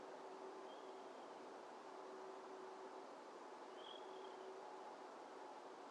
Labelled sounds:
Water Rail (Rallus aquaticus)
- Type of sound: nocturnal flight call
- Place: Lokeren, Oost-Vlaanderen, Vlaanderen, Belgium
- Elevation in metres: 10
- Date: 2020-04-14 00:07